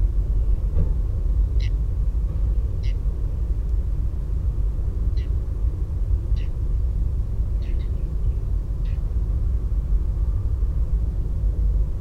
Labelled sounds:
Whiskered Tern (Chlidonias hybrida)
- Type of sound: nocturnal flight call